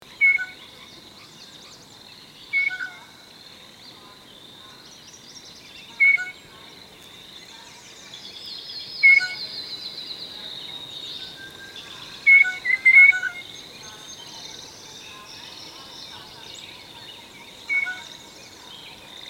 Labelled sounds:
Blue Jay (Cyanocitta cristata)
- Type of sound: call
- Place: Murphy-Hanrehan Park Reserve, Dakota, Minnesota, United States
- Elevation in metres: 300
- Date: 2014-05-25 08:45
- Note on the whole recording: A group of 4 birds calling and hopping about the top of a populus tree at the edge of prairie. Recorded with parabolic reflector and Sony PCM-M10